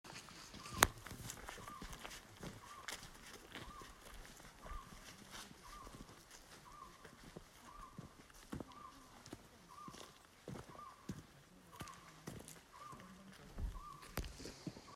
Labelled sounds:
Golden-throated Barbet (Psilopogon franklinii)
- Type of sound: call
- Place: Bompu Camp, Eaglenest, Arunachal Pradesh, India
- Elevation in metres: 1900
- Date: 2019-03-23 15:00